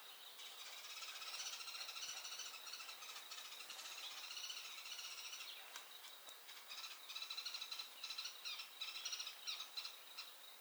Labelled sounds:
Rufous-crowned Sparrow (Aimophila ruficeps)
- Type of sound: call